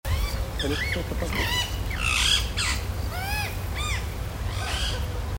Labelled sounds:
Rose-ringed Parakeet (Psittacula krameri)
- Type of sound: call
- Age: adult
- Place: İstanbul, Üsküdar, İstanbul, Turkey
- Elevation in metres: 70
- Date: 2021-05-19 10:00
- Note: Around the nest hole